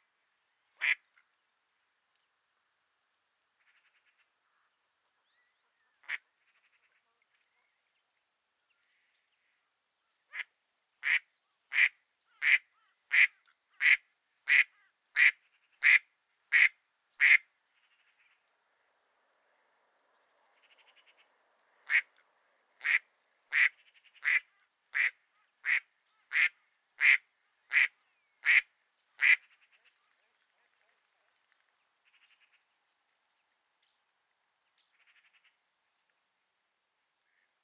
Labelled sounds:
Mallard (Anas platyrhynchos)
- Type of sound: call